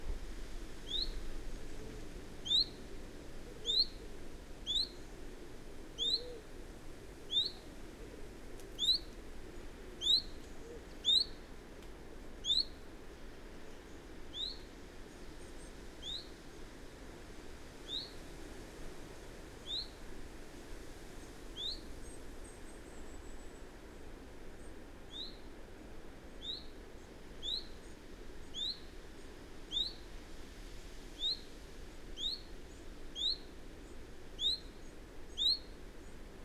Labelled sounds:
Common Chiffchaff (Phylloscopus collybita)
- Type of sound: call
- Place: Ryedale District (near Helperthorpe), North Yorkshire, England, United Kingdom
- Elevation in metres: 80
- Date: 2013-08-23 07:21